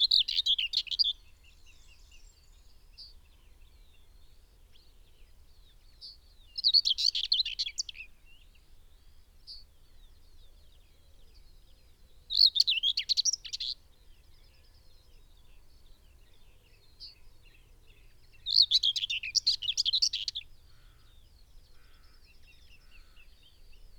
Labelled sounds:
Common Whitethroat (Curruca communis)
- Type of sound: song